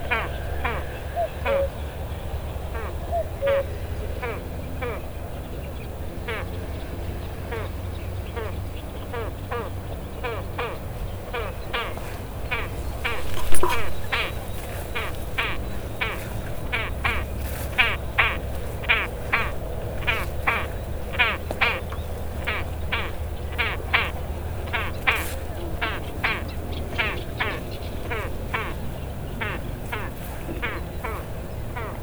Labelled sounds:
Great Crested Grebe (Podiceps cristatus)
- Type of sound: call